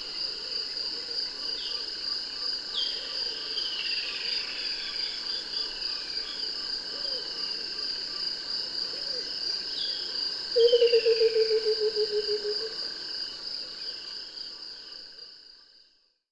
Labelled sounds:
Burchell's Coucal (Centropus burchellii)
- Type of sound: song